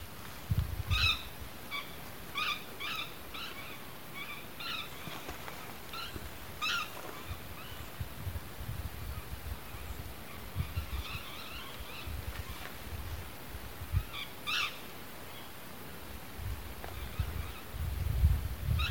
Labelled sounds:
Fuertes's Parrot (Hapalopsittaca fuertesi)
- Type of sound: flight call, song
- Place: Finca Cortaderal, Santa Rosa de Cabal, Risaralda, Colombia
- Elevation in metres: 3100
- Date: 2018-06-24 10:45
- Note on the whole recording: About 25 birds calling from a mistletoe patch and then flying away